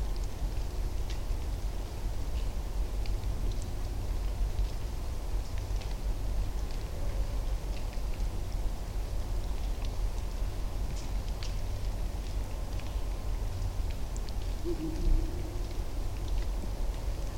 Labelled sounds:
Ural Owl (Strix uralensis)
- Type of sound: song